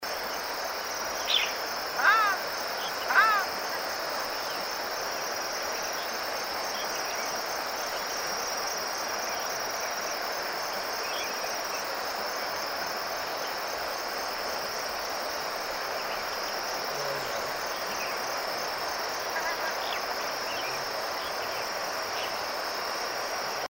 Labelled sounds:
Ruddy Shelduck (Tadorna ferruginea)
- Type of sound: call
- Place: Nameri National Park, Assam, India
- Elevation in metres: 190
- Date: 2012-11-27 16:30
- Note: Two birds in the river